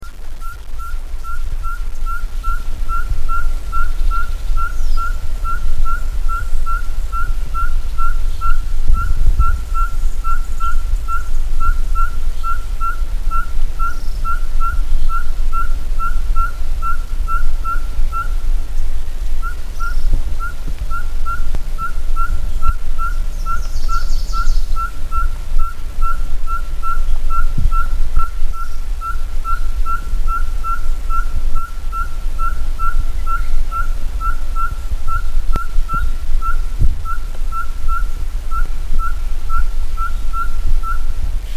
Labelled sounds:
Cloud-forest Pygmy Owl (Glaucidium nubicola)
- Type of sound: song
- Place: Ecuador Mindo, Pichincha, Ecuador
- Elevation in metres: 1400
- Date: 2003-10-31 7:00